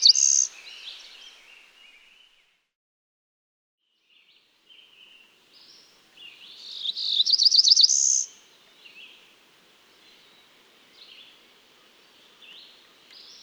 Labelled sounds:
Cerulean Warbler (Setophaga cerulea)
- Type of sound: song